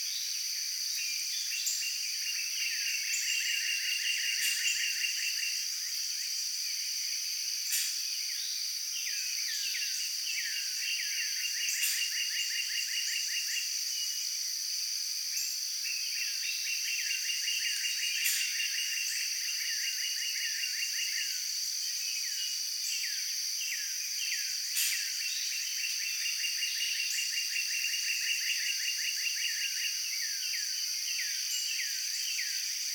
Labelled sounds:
Northern Cardinal (Cardinalis cardinalis)